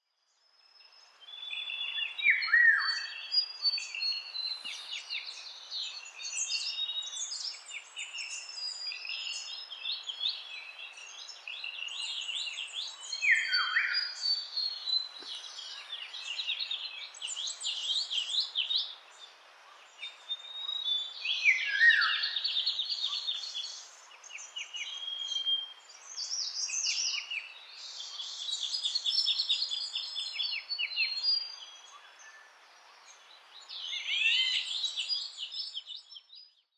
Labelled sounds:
Maroon Oriole (Oriolus traillii)
- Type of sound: call, song
- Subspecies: traillii
- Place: Yot Nam Mo-Tor Sip, forest north of Ban Namngart, Xiangkhouang, Laos
- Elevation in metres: 2000
- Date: 2023-02-12 07:15